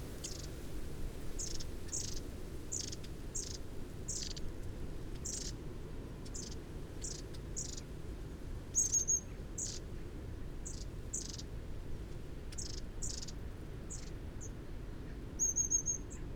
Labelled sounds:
Long-tailed Tit (Aegithalos caudatus)